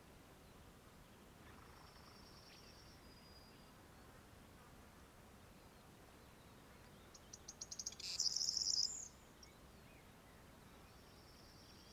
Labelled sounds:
Corn Bunting (Emberiza calandra)
- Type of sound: song